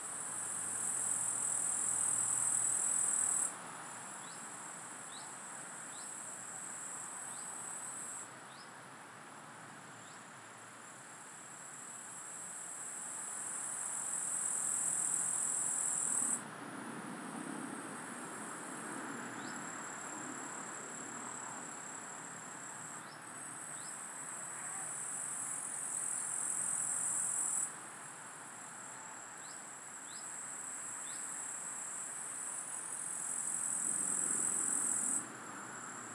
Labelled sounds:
Common Chiffchaff (Phylloscopus collybita)
- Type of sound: call